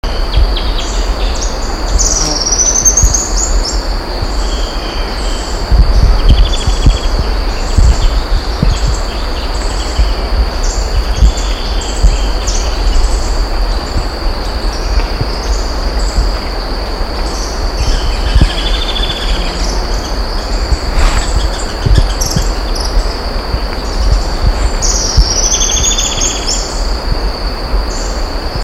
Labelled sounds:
Marble-faced Bristle Tyrant (Pogonotriccus ophthalmicus)
- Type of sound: song
- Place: El Dorado, Leimebamba, Amazonas, Peru
- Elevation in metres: 1700